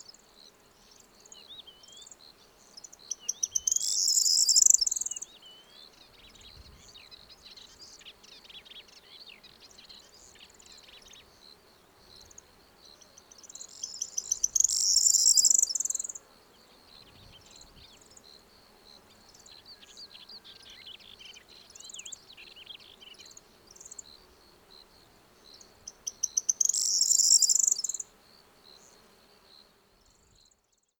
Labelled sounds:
Corn Bunting (Emberiza calandra)
- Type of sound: song